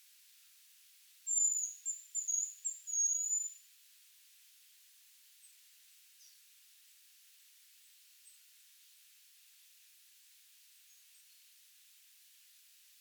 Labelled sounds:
Hazel Grouse (Tetrastes bonasia)
- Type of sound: song
- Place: near Muczne, Bieszczady County, Podkarpackie Voivodeship, Poland
- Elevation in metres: 650
- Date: 2020-03-17 11:45
- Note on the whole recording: 9x songs